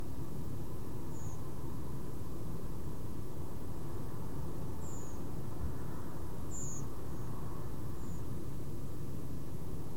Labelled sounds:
Redwing (Turdus iliacus)
- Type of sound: flight call, nocturnal flight call
- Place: Great Britain (near Hunmanby), North Yorkshire, England, United Kingdom
- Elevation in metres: 60
- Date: 2019-10-05 04:00